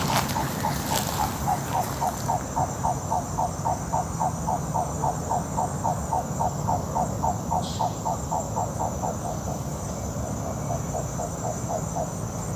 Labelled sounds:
Large-tailed Nightjar (Caprimulgus macrurus)
- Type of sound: call
- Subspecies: schlegelii
- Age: adult
- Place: Charles Darwin University, Darwin Municipality, Northern Territory, Australia
- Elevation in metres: 10
- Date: 2021-04-24 19:02
- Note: repeated soft, low-pitched, throaty croak